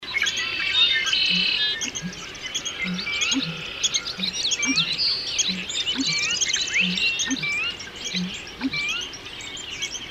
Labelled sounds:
American Bittern (Botaurus lentiginosus)
- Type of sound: song
- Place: Crow Valley Campground, Pawnee Grasslands, CO, United States
- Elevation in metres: 1500
- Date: 2014-06-04 05:01
- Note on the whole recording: 4th recording of this individual